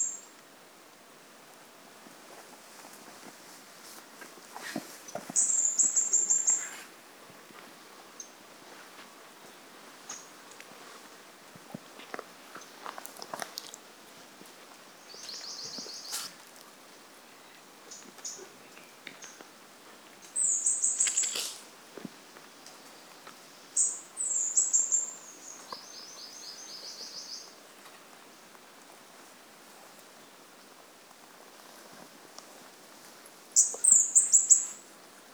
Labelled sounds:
Pale-billed Flowerpecker (Dicaeum erythrorhynchos)
- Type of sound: song